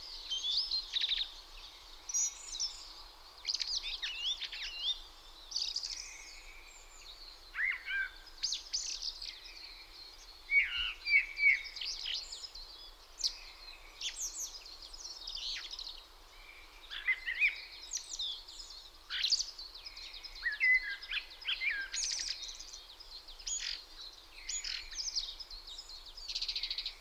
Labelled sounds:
Common Blackbird (Turdus merula)
- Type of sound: song